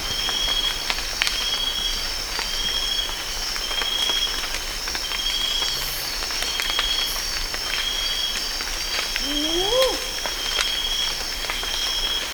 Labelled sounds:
Mottled Owl (Strix virgata)